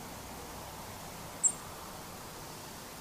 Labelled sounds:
European Robin (Erithacus rubecula)
- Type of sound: nocturnal flight call
- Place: Pléhédel, Côtes-d'Armor, Bretagne, France
- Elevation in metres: 90
- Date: 2020-06-14 00:30
- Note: I suppose it is Erithacus rubecula, but not sure. Identification confirmed by the forum